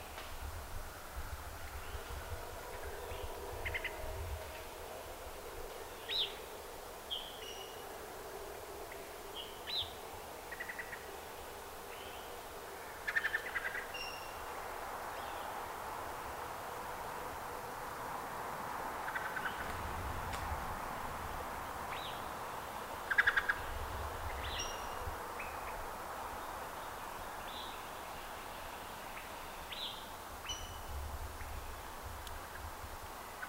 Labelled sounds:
Wood Thrush (Hylocichla mustelina)
- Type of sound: call